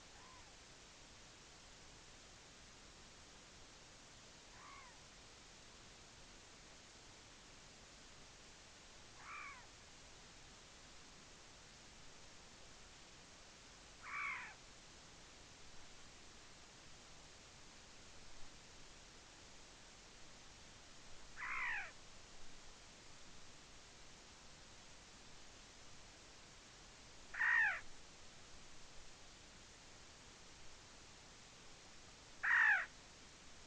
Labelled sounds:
Australian Owlet-nightjar (Aegotheles cristatus)
- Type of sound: call
- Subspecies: cristatus
- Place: Sturt National Park (near Tibooburra), New South Wales, Australia
- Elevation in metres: 130
- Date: 2012-06-29 05:00
- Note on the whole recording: Taken from a sensor in Sturt NP, western NSW